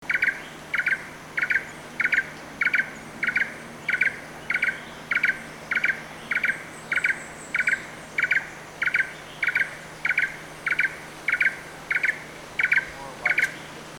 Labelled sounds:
Blue-eared Barbet (Psilopogon duvaucelii)
- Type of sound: song
- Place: Poring Hot Springs, Sabah, Borneo, Malaysia
- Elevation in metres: 600
- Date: 2010-03-19 15:30